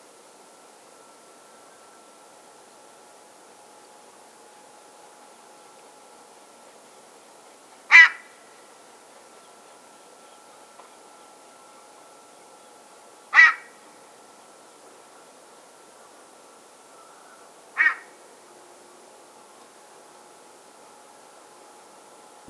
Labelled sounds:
Barnacle Goose (Branta leucopsis)
- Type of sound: nocturnal flight call